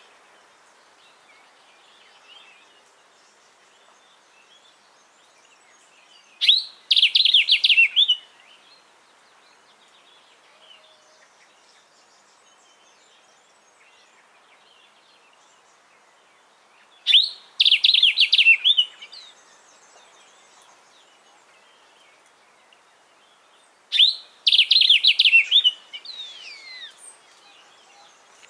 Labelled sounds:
Sombre Greenbul (Andropadus importunus)
- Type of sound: song